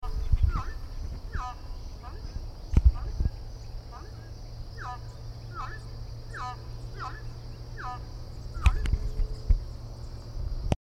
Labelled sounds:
Horned Screamer (Anhima cornuta)
- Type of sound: call
- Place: Iporá, State of Goiás, Brazil
- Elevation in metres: 600
- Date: 2015-09-18 07:17
- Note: Recorded at IF's school farm, in the company of Iago Bueno Magalhães